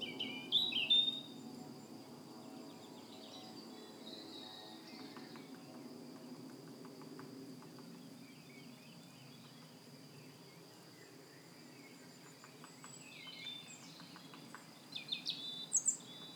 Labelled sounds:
European Robin (Erithacus rubecula)
- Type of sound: song